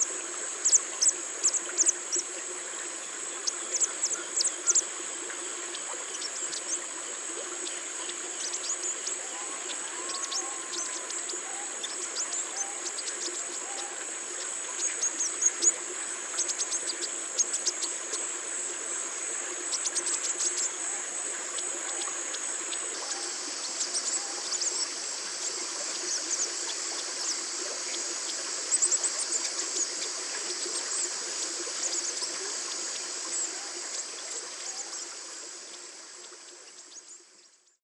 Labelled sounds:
Black Sunbird (Leptocoma aspasia)
- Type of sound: song